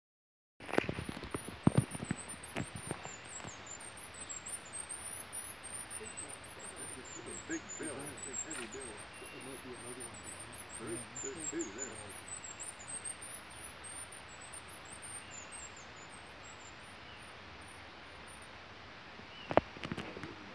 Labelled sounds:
Olive Finch (Arremon castaneiceps)
- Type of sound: song
- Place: PNN Tatamá - Cerro Montezuma, Colombia
- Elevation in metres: 1600
- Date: 2017-07-20 08:00